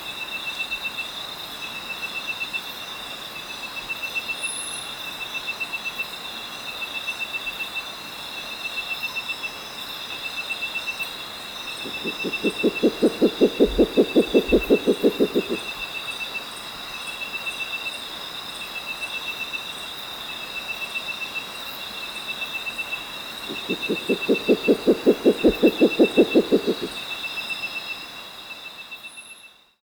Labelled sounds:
Spectacled Owl (Pulsatrix perspicillata)